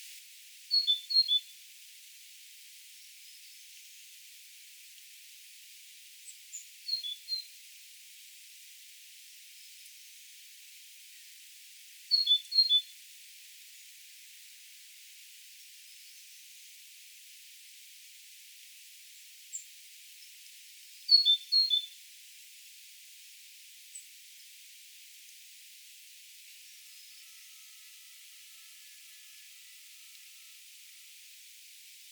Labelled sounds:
Great Tit (Parus major)
- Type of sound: song
- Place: BKH -augsburg ..station E1, Germany
- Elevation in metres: 480
- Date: 2016-08-27 07:30
- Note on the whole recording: 'song?' - recorded in a park and by fields psychiatric hospitals ....best places to make your health, life and world well, again!!! >> die station E1: " EINE STARKE TRUPPE!!"